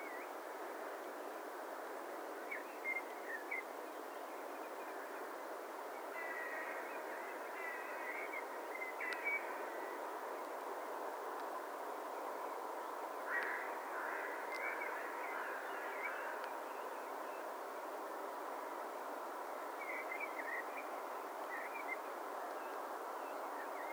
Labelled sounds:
Carrion Crow (Corvus corone)
- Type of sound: call